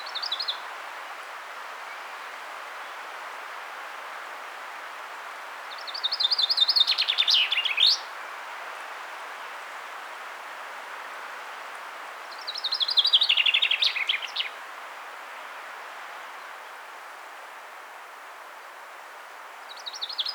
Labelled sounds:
Common Chaffinch (Fringilla coelebs)
- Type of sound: song